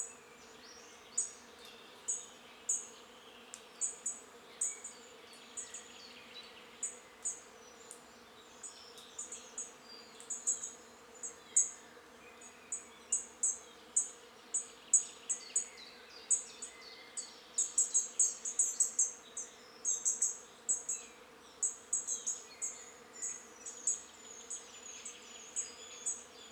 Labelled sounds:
Hawfinch (Coccothraustes coccothraustes)
- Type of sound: begging call